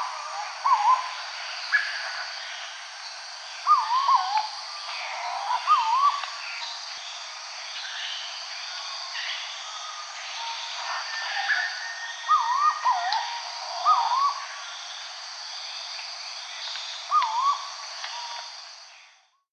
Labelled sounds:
Purple-throated Fruitcrow (Querula purpurata)
- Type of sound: song